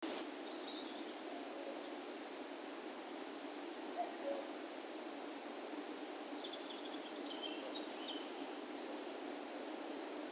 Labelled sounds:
Common Cuckoo (Cuculus canorus)
- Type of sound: song
- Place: Siebentischwald, Augsburg, Bavarian Swabia, Bavaria -weLAGERÄ-kl.tan2, Germany
- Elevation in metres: 500
- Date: 2016-05-11 11:00
- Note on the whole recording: "3 cuts" -- in mixed forest -- sound was trapped